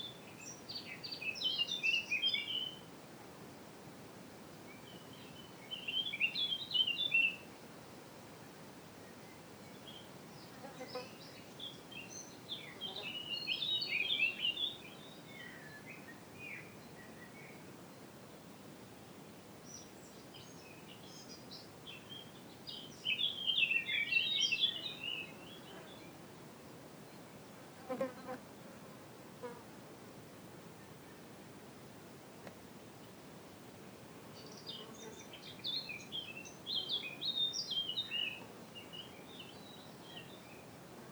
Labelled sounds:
Eurasian Blackcap (Sylvia atricapilla)